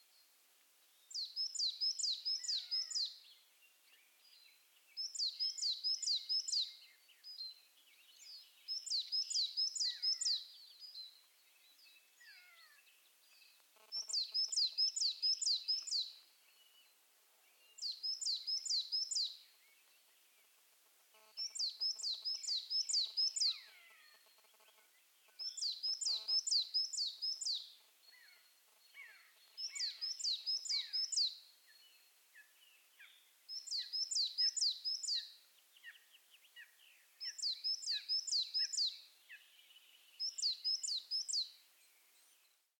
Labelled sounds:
Coal Tit (Periparus ater)
- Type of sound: song